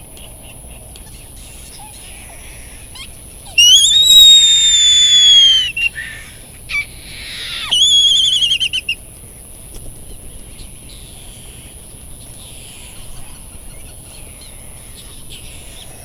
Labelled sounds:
Bonin Petrel (Pterodroma hypoleuca)